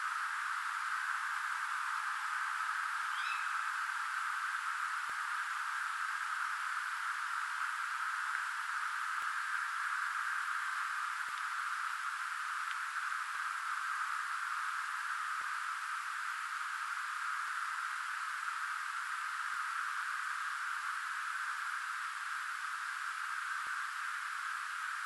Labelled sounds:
Tawny Owl (Strix aluco)
- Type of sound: call